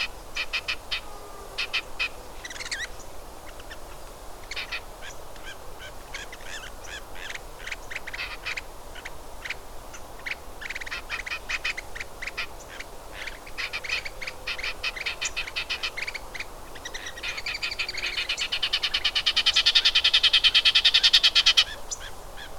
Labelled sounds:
Boucard's Wren (Campylorhynchus jocosus)
- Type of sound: call